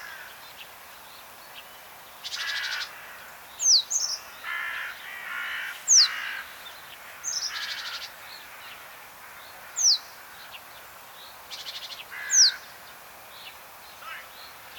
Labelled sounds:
Common Reed Bunting (Emberiza schoeniclus)
- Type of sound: call